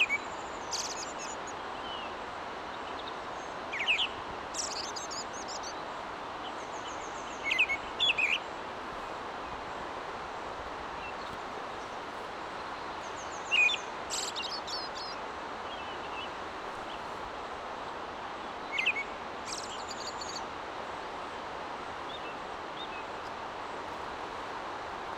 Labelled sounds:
Eyebrowed Thrush (Turdus obscurus)
- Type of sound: song
- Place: Kabansky District, Buryatiya Republits, Russian Federation
- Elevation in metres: 900
- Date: 2019-06-06 05:30